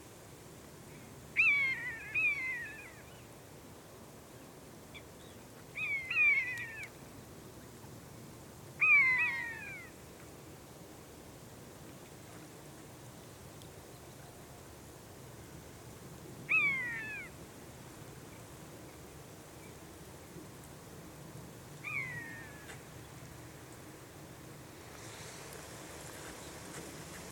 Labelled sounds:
Common Buzzard (Buteo buteo)
- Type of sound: call
- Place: Arrondissement de Rambouillet (near Hermeray), Yvelines, Île-de-France, France
- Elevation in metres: 170
- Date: 2020-01-16 16:30